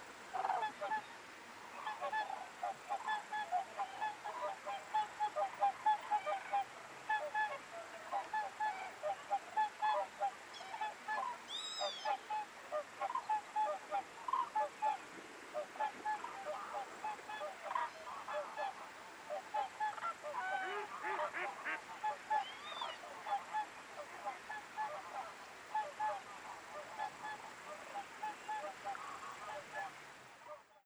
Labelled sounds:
Whooper Swan (Cygnus cygnus)
- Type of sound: call